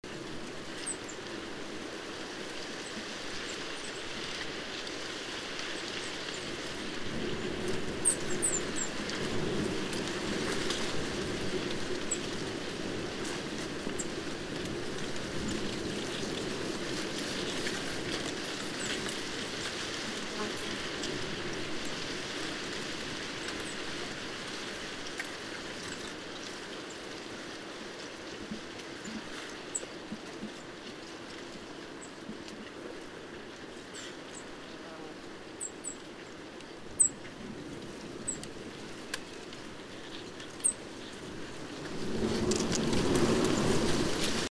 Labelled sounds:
Pardusco (Nephelornis oneilli)
- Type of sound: call
- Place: Santa Barbara, Sector San Martin, PN Yanachaga-Chemillen, Pasco, Peru
- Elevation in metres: 3450
- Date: 2010-08-18 11:10
- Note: 3 birds feeding in shrub/dwarf forest at edge of jalca. Recorded on a CORBIDI expedition